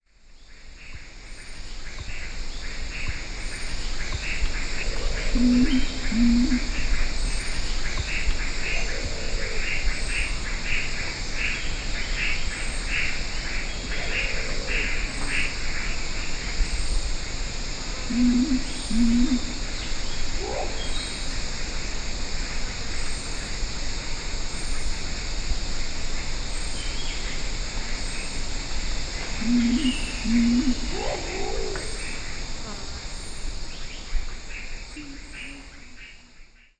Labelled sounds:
Pink-bellied Imperial Pigeon (Ducula poliocephala)
- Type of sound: song
- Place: PICOP, Philippines
- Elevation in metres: 150